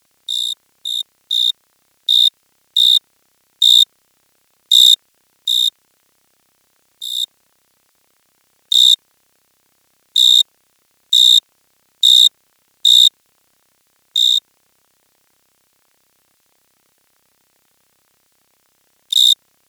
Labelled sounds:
Tree Cricket (Oecanthus pellucens)
- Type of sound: calling song
- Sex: male
- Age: adult
- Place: Kelcyre, 22.VII-2023 loc1, Albania
- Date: 2023-07-24 21:03
- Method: studio recording
- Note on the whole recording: T=XRI 006f;XRI VER=0002;MAKER=TASCAM;MODEL=X8;FW VER=1.32;SOURCE=3:EXT MIC;INPUT GAIN=3:LOW;LEVEL=3:49;AUTO_LEVEL=3:OFF